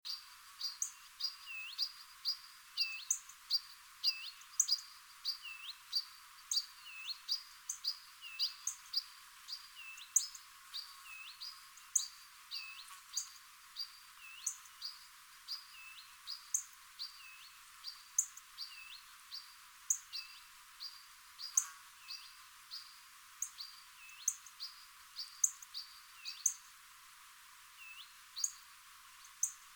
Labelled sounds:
Little Bunting (Emberiza pusilla)
- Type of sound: alarm call
- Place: 7 km north Kvickjokk, Norrbotten, Sweden
- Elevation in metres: 7
- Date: 2001-07-08
- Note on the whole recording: Calls and alarm calls are similar. Alarm calls of Brambling and Willow Warbler in the background